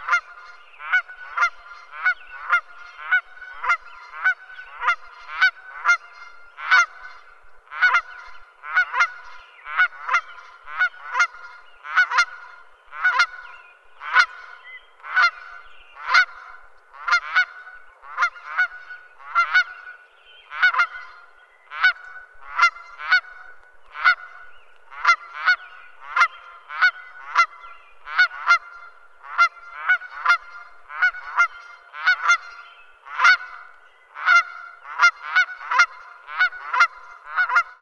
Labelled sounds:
Canada Goose (Branta canadensis)
- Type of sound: honking